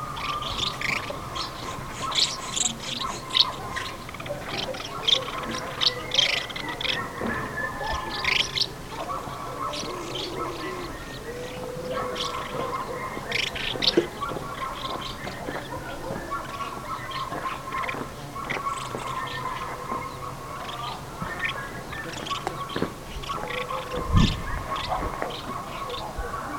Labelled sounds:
Common House Martin (Delichon urbicum)